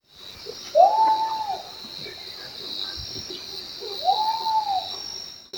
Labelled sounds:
Mottled Owl (Strix virgata)
- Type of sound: call, song
- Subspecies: borelliana
- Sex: female, male
- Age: adult
- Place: Cerro Corá, departamento Candelaria, Misiones, Argentina
- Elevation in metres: 160
- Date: 2019-11-16 20:45
- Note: Una pareja vocalizando en estrato medio, en borde de selva, selva en galería, rodeada de campos